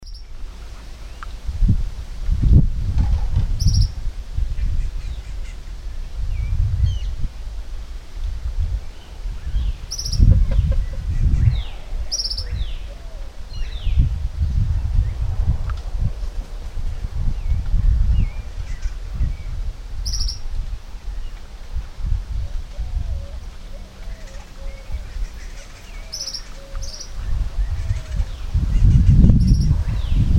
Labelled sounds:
Common Tody-Flycatcher (Todirostrum cinereum)
- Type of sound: begging call, song
- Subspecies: finitimum
- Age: juvenile
- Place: Zamorano Campus, San Antonio de Oriente, Francisco Morazan, Honduras
- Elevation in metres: 800
- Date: 2014-07-10 18:00
- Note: These calls, very similar to the adult song, were coming from two apparent juveniles, which looked superficially like adults, sitting side by side on a branch. The adults approached and fed them. [Despite range maps to the contrary, this species is very common at this site.]